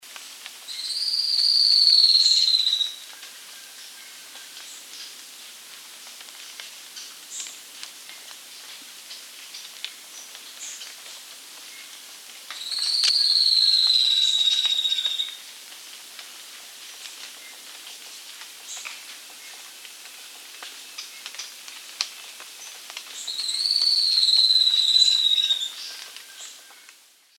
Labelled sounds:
Rufous-breasted Leaftosser (Sclerurus scansor)
- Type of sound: song
- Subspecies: scansor
- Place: Boraceia Biological Station, SP state, Brazil
- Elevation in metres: 825
- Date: 2000-06-02 06:55
- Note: Montane forest. This is Song B in our DVD-ROM 'Birds of Brazil'